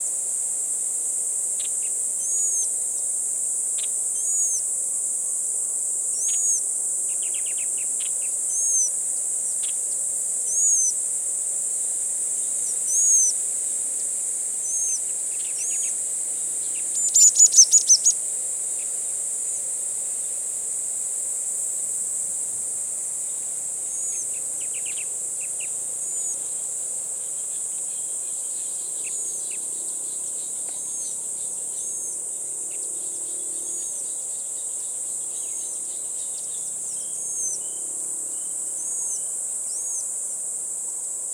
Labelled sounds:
Small Minivet (Pericrocotus cinnamomeus)
- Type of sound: call
- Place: Bali, Kabupaten Buleleng, Bali, Indonesia
- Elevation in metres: 30
- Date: 2013-10-25 07:30
- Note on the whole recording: contact calls feeding flock 10